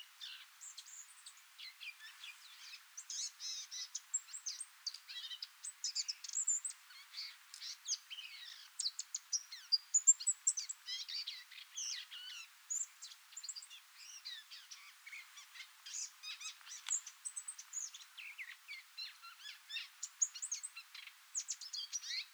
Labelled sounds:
Blue-grey Gnatcatcher (Polioptila caerulea)